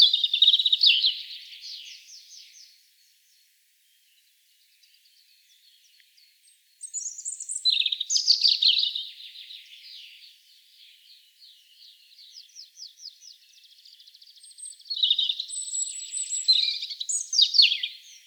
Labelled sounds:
European Robin (Erithacus rubecula)
- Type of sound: song